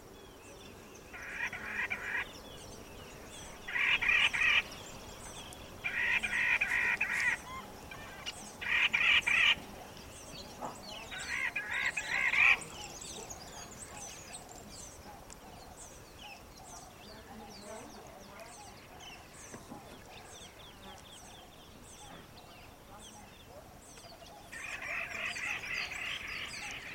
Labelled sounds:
Hildebrandt's Starling (Lamprotornis hildebrandti)
- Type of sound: song
- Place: Machakos, Kenya
- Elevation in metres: 1700
- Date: 2015-06-21 14:30